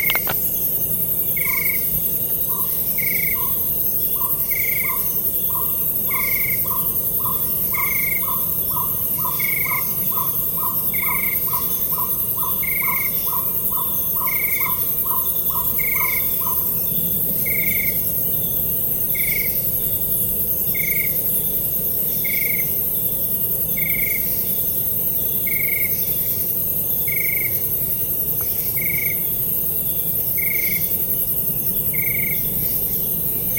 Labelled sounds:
Javan Owlet (Glaucidium castanopterum)
- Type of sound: call
- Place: Kondang Merak, South Malang, East Java, Indonesia
- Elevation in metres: 2
- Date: 2016-08-31 19:30